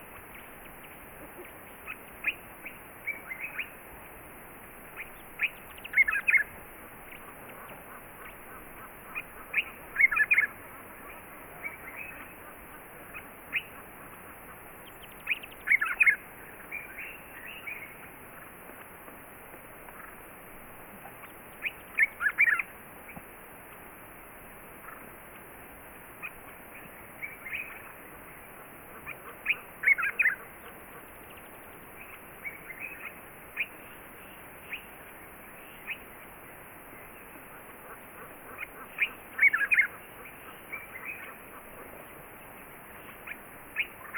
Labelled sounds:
Dark-capped Bulbul (Pycnonotus tricolor)